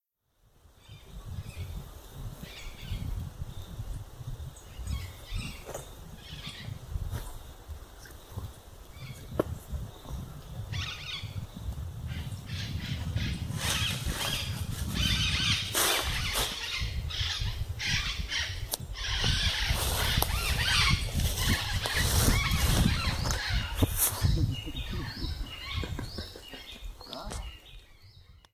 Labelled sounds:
Yellow-eared Parrot (Ognorhynchus icterotis)
- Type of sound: flight call
- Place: Vereda Las Cumbres, PNN Tatamà, Apía, Risaralda, Colombia
- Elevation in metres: 2200
- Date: 2016-03-06 11:00
- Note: especie comun en esta epoca en la zona